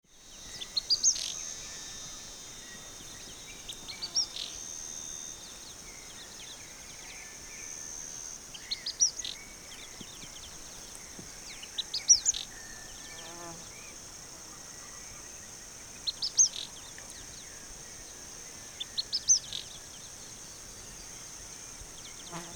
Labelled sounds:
Bearded Tachuri (Polystictus pectoralis)
- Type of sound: song
- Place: Iracoubo, savane Trou Poissons, French Guiana
- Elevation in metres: 5
- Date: 2011-03-24
- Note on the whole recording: a very rare and endangered passerine in French Guiana